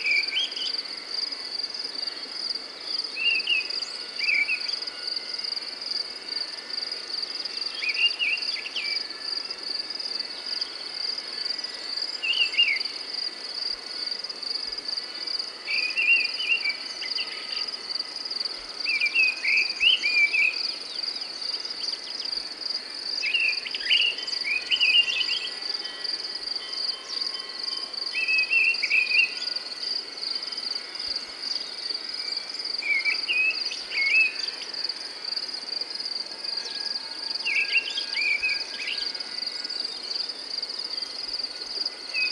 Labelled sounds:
Mistle Thrush (Turdus viscivorus)
- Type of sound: song